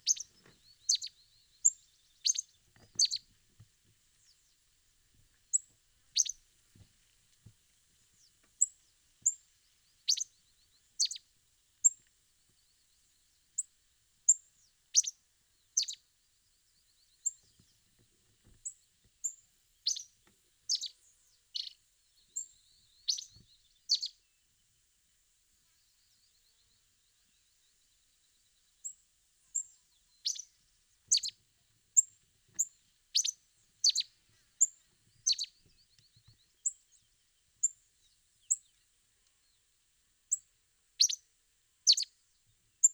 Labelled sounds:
Botteri's Sparrow (Peucaea botterii)
- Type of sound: begging call, subsong
- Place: La Odisea, Carmen, Campeche, Mexico
- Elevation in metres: 10
- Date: 2023-08-20 13:47
- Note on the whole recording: tascam DR05 wldtronics mono amplified